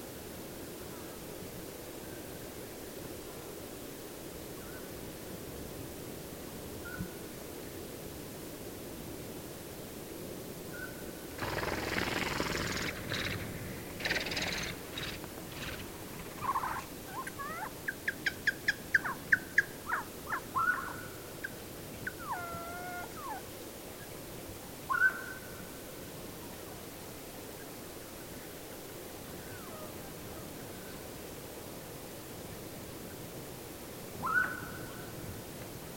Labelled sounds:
Mountain Quail (Oreortyx pictus)
- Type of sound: call